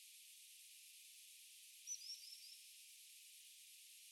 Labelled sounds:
Common Sandpiper (Actitis hypoleucos)
- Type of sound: nocturnal flight call
- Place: Santander, Cantabria, Cantabria, Spain
- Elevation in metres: 30
- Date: 2020-04-14 04:00